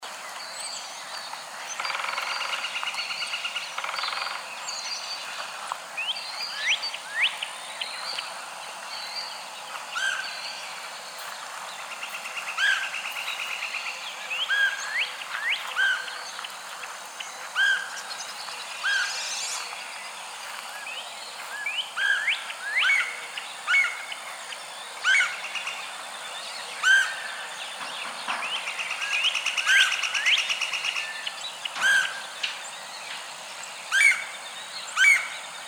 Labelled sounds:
Red-headed Woodpecker (Melanerpes erythrocephalus)
- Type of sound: song, drum
- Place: United States Farr Park, E Baton Rouge Parish, Louisiana, United States
- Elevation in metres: 20
- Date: 2012-03-25 09:20